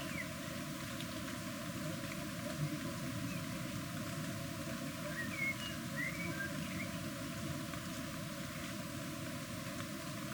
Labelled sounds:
Common Blackbird (Turdus merula)